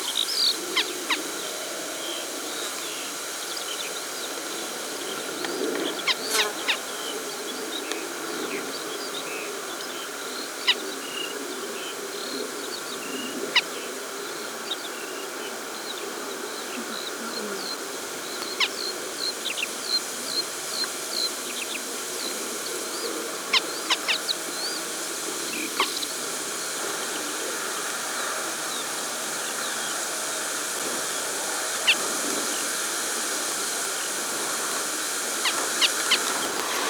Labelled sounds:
Montagu's Harrier (Circus pygargus)
- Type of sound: call, flight call, song
- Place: Faye-sur-Ardin, Deux-Sèvres, Nouvelle-Aquitaine, France
- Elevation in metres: 60
- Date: 2019-05-04 13:00